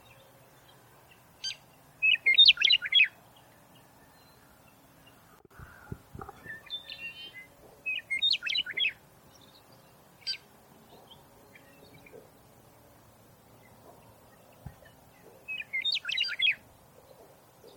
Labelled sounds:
Western Meadowlark (Sturnella neglecta)
- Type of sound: song
- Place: Rd 95A, Yolo County, California, United States
- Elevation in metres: 30
- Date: 2019-03-31 10:30